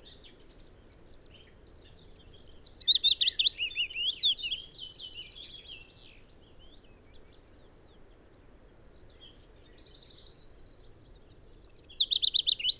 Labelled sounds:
Willow Warbler (Phylloscopus trochilus)
- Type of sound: song